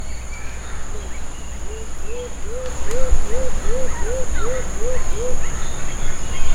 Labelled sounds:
Orange-fronted Fruit Dove (Ptilinopus aurantiifrons)
- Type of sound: call
- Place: Kwato waterfront land, Alotau, Papua New Guinea
- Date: 2012-11-12 06:45